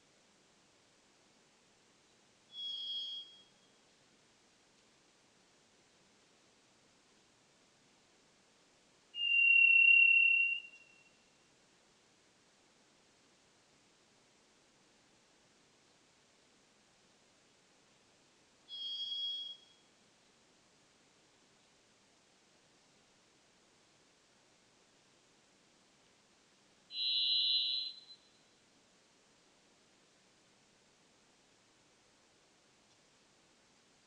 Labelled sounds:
Varied Thrush (Ixoreus naevius)
- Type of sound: song